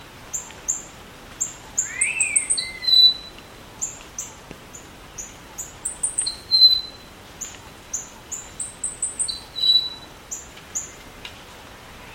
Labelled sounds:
White-striped Warbler (Myiothlypis leucophrys)
- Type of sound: alarm call, call
- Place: Caiapônia, Goiás, Brazil
- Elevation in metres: 700
- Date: 2012-08-12 10:30